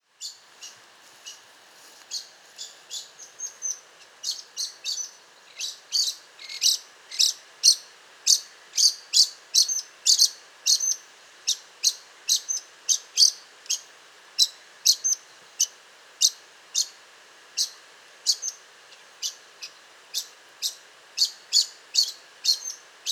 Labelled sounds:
Rufous Babbler (Argya subrufa)
- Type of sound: call
- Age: adult
- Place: Silent Valley National Park (near Palakkad), Palakkad, Kerala, India
- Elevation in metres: 800
- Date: 2021-07-23 08:30